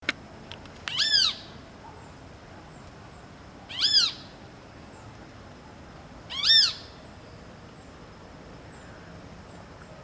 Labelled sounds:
Great Kiskadee (Pitangus sulphuratus)
- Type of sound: song
- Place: Cortijo de San José, Sabaneta, Antioquia, Colombia
- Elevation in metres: 1700
- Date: 2013-12-01 15:56